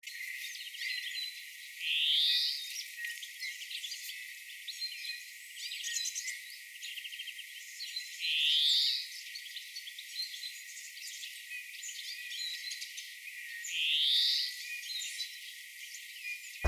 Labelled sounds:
European Greenfinch (Chloris chloris)
- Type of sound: song
- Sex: male
- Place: Cheboksary, gorod Cheboksary, Республика Чувашская - Чувашия, Russian Federation
- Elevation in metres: 190
- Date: 2014-03-24 12:30